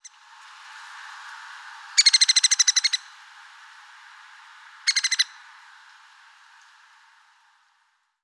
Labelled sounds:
Rufous-bellied Woodpecker (Dendrocopos hyperythrus)
- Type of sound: call
- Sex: male
- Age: adult
- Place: Nainital (near Naina Range), Kumaon Division, Uttarakhand, India
- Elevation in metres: 2200
- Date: 2023-11-27 08:30
- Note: The recording is trimmed by a few seconds from the original version and a highpass filter was applied. After applying the filter, it was normalized to -3 dB in Ocenaudio. Fade-in and Fade-out effects were applied as well. An adult male was seen foraging at eye level beside the Kilbury Forest Rest House. The bird might have been calling due to pishing, but no playback was used to elicit a response. The weather was extremely cloudy with no precipitation. The temperature was near, or below, 10C